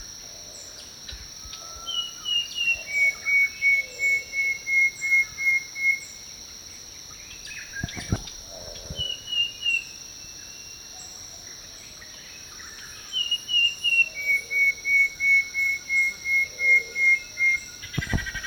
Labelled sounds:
Yellow Longbill (Macrosphenus flavicans)
- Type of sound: song
- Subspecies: hypochondriacus
- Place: Semuliki Forest NP, Uganda
- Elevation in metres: 700
- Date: 2023-07-07 08:00